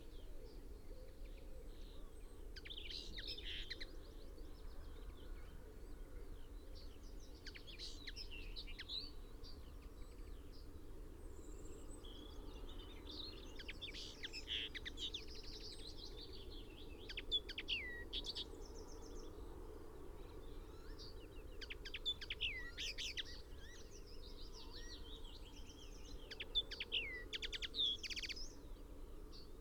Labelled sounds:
Common Linnet (Linaria cannabina)
- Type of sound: song
- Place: Ryedale District (near West Lutton), North Yorkshire, England, United Kingdom
- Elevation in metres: 100
- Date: 2016-05-08 06:37